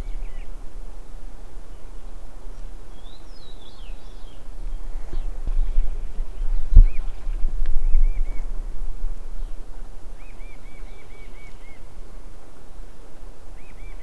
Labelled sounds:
Northern Mountain Cacique (Cacicus leucoramphus)